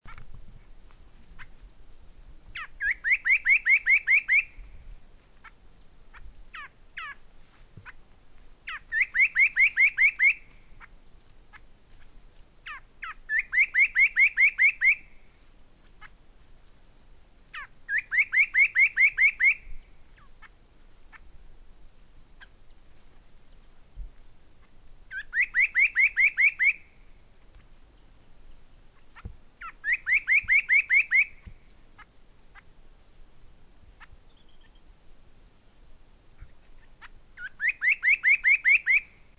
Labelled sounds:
Spot-breasted Parrotbill (Paradoxornis guttaticollis)
- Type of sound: song
- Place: Doi Lang, Fang District, Chiang Mai, Thailand
- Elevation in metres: 1600
- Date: 2019-01-01 09:30